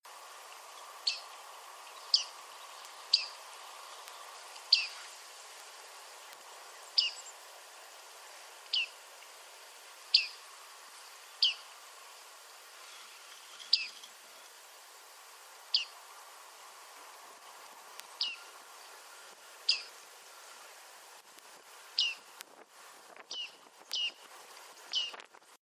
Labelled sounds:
Bearded Reedling (Panurus biarmicus)
- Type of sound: call
- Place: Arrondissement de Quimper (near Tréogat), Finistere, Brittany, France
- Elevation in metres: 0
- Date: 2022-12-11 10:30